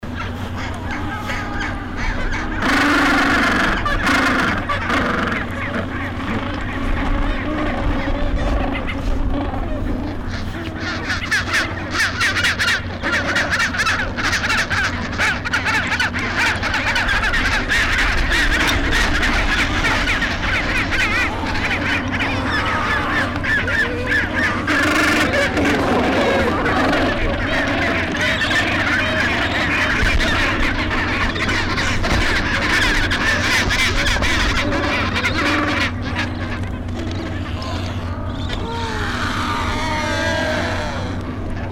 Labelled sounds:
Gentoo Penguin (Pygoscelis papua)
- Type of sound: begging call, song
- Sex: female, male
- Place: Paradise Bay, Antarctica
- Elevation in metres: 0
- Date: 2005-01-14 10:30